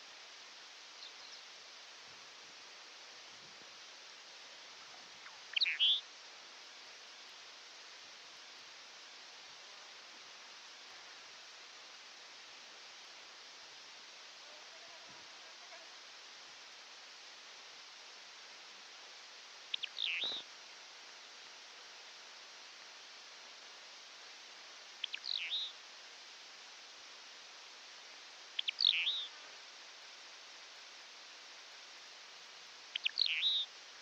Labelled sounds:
Rudd's Lark (Heteromirafra ruddi)
- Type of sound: song